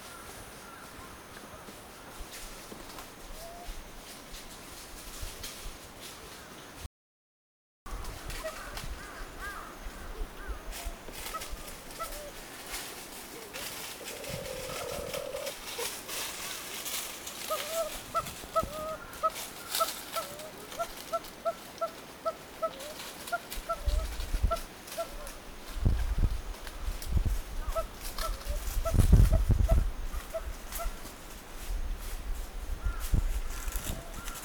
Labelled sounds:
Swinhoe's Pheasant (Lophura swinhoii)